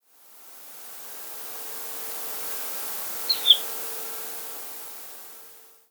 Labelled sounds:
Dunlin (Calidris alpina)
- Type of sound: flight call, nocturnal flight call
- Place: Ida Gerhard, Netherlands
- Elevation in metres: 10
- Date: 2021-09-17 01:39